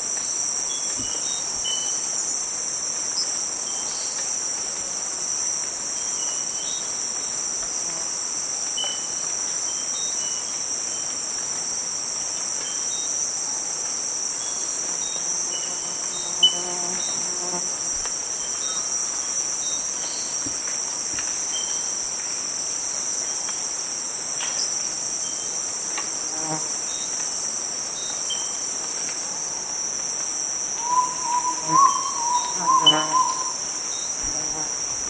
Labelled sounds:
Spotted Antpitta (Hylopezus macularius)
- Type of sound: song